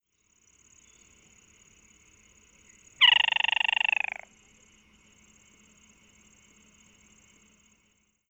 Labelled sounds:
Swinhoe's Rail (Coturnicops exquisitus)
- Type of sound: call
- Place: Muraviovka Park, Russian Federation
- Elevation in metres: 120
- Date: 2016-07-01 22:00